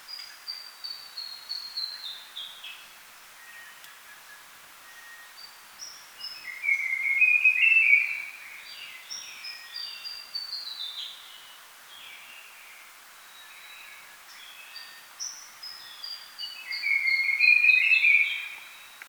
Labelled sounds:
Dapple-throat (Arcanator orostruthus)
- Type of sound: song